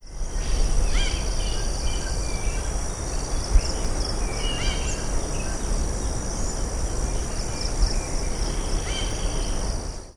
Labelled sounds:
Red-breasted Parakeet (Psittacula alexandri)
- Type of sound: call
- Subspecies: cala
- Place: Teupah Barat, Kabupaten Simeulue, Aceh, Indonesia
- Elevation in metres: 80
- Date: 2017-03-22 07:00